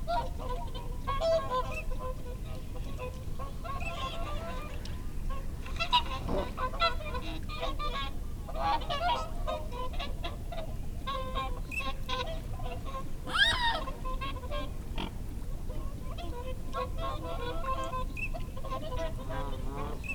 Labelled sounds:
Whooper Swan (Cygnus cygnus)